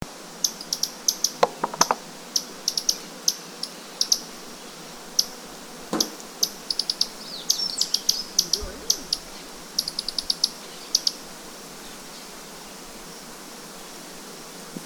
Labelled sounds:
Common Tody-Flycatcher (Todirostrum cinereum)
- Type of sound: call
- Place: Porto Seguro, Bahia, Brazil
- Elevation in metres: 80
- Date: 2016-04-29 07:00
- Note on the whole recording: FCF01632 - Fonoteca Casa da Floresta